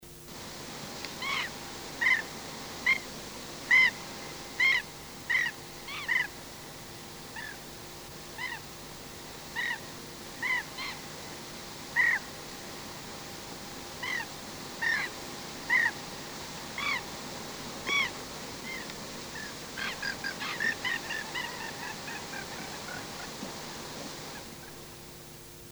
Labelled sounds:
Andean Gull (Chroicocephalus serranus)
- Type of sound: call
- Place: Lima: Santa Eulalia Valley 4450 m, Peru
- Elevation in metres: 4450
- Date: 1983-08-16
- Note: Pair on nest